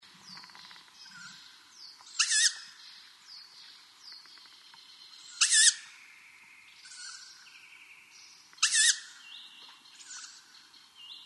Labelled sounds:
Tawny Owl (Strix aluco)
- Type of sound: begging call
- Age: juvenile
- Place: Svista, Vallentuna Municipality, Stockholms län, Sweden
- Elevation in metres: 3
- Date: 2020-06-03 00:00
- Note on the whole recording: Flitered from low frequencies